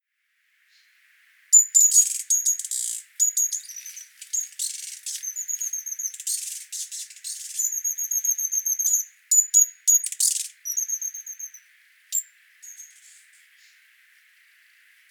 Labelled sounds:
Green-backed Firecrown (Sephanoides sephaniodes)
- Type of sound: call
- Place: Plaza Panama, Vitacura, Santiago, Región Metropolitana, Chile
- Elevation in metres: 750
- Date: 2017-08-25 06:30
- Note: The bird has been mantained perched on a stick near a feeder